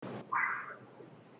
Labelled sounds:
Grey Heron (Ardea cinerea)
- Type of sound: call
- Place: Augsburg, Siebenbrunn-Süd north, Germany
- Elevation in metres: 500
- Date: 2017-10-01 10:00